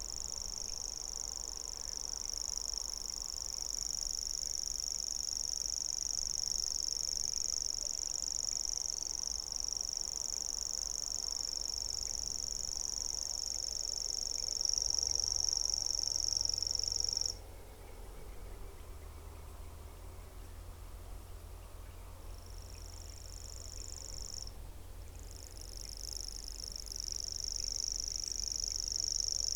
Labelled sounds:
Common Grasshopper Warbler (Locustella naevia)
- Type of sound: song